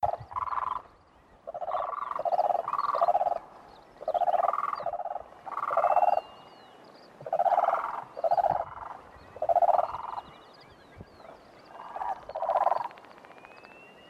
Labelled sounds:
Blue Crane (Grus paradisea)
- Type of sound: flight call, eastern clapper lark
- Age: adult
- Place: Emthanjeni Local Municipality, Bo-Karoo, Northern Cape, South Africa
- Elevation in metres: 1300
- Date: 2020-10-15 07:00
- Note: A small flock of about 6 birds were calling as they were flying off to forage for the day in the early morning over dry Karoo grasslands in spring